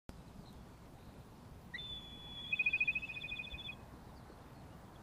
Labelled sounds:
Black Kite (Milvus migrans)
- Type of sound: call
- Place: Oder-Spree (near Storkow (Mark)), Brandenburg, Germany
- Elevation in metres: 30
- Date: 2015-04-16 05:50